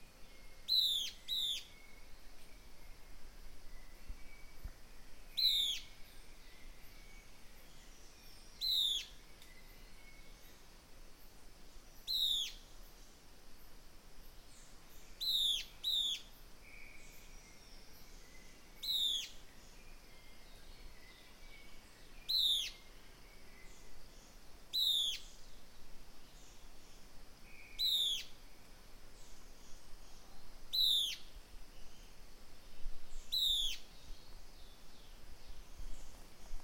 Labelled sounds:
Euler's Flycatcher (Lathrotriccus euleri)
- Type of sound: call
- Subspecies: euleri
- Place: Rio Bonito de Baixo - Nova Friburgo - RJ, Brazil
- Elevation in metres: 850
- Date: 2016-09-15 10:30